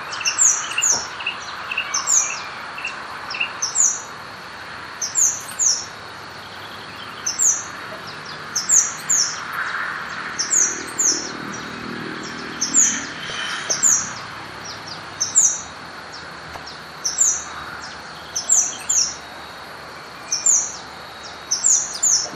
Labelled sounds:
Chestnut-vented Conebill (Conirostrum speciosum)
- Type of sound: song